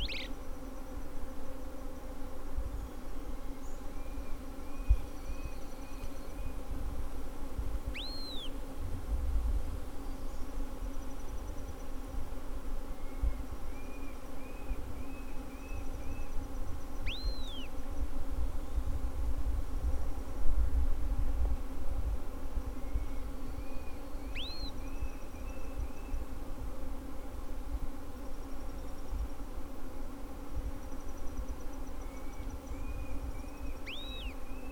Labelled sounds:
Long-tailed Tyrant (Colonia colonus)
- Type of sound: song